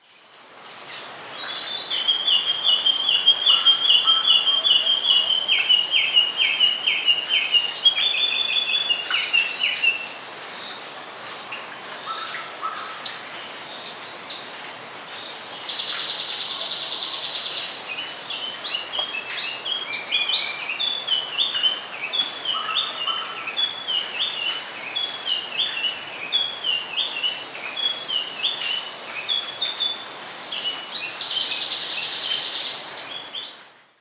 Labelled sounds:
Large-billed Gerygone (Gerygone magnirostris)
- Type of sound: song
- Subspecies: cairnsensis
- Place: Marrdja Boardwalk, Daintree National Park, Queensland, Australia
- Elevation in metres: 20
- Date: 2017-01-16 07:00
- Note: Two different song phrases